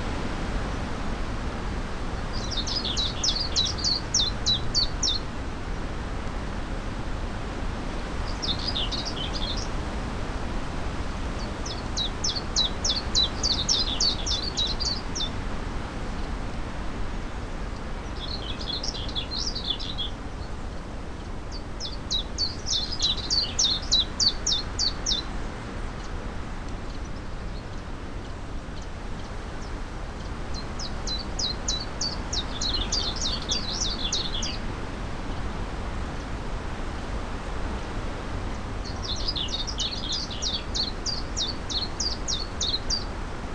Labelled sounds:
Common Chiffchaff (Phylloscopus collybita)